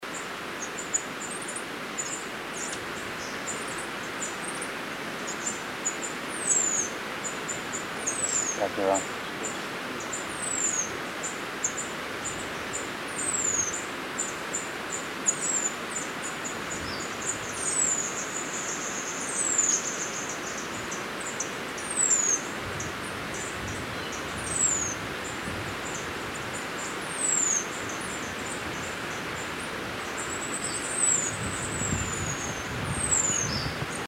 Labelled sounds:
Purplish-mantled Tanager (Iridosornis porphyrocephalus)
- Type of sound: call
- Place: Antioquia: Mesenia, Colombia
- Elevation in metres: 2200
- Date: 2004-08-21 11:40